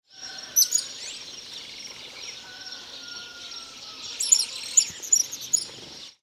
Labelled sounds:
Cattle Tyrant (Machetornis rixosa)
- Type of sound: call, song
- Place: Biritinga, Bahia, Brazil
- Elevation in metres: 340
- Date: 2017-12-17 05:00